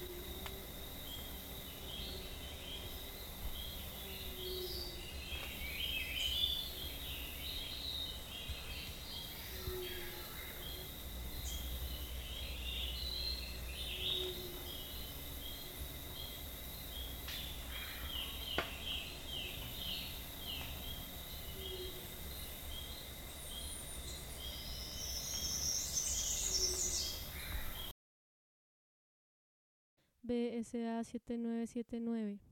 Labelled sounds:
Three-striped Warbler (Basileuterus tristriatus)